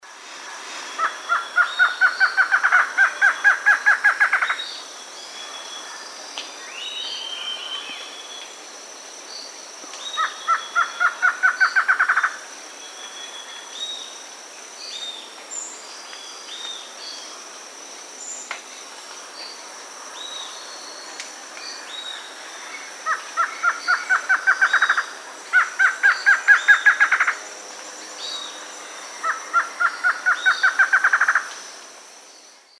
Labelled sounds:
Sooretama Slaty Antshrike (Thamnophilus ambiguus)
- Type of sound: duet, song
- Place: Reserva Natural da Vale - Linhares, Espirito Santo, Brazil
- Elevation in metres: 40
- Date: 2001-01-16 07:22
- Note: Lowland forest. After playback. Male sings first